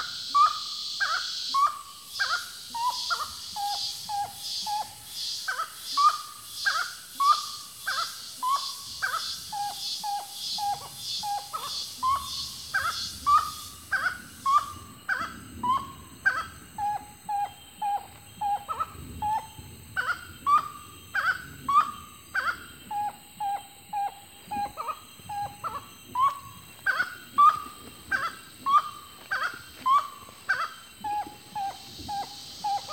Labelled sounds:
Grey-cowled Wood Rail (Aramides cajaneus)
- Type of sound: song